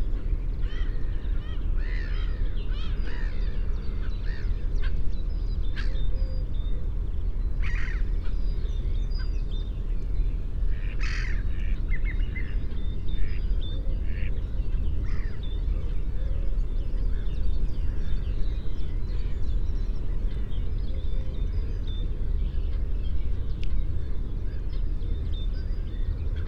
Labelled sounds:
Black-headed Gull (Chroicocephalus ridibundus)